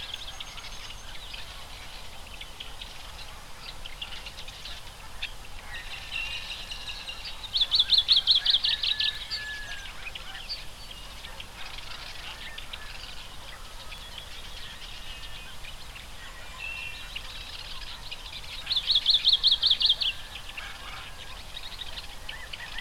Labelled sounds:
Black-polled Yellowthroat (Geothlypis speciosa)
- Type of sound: song